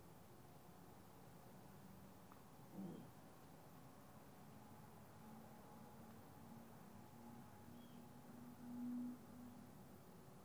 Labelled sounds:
Eurasian Oystercatcher (Haematopus ostralegus)
- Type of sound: flight call
- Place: Arnhem, Arnhem, Gelderland, Netherlands
- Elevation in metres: 10
- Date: 2016-06-21 01:08